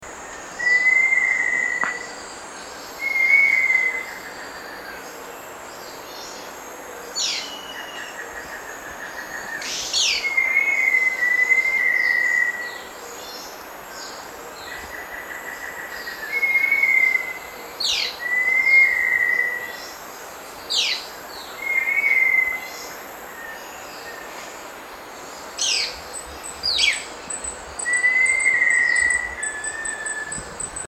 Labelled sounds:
Little Tinamou (Crypturellus soui)
- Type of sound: song
- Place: Puntarenas, Costa Rica
- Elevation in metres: 260
- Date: 2019-07-26 06:30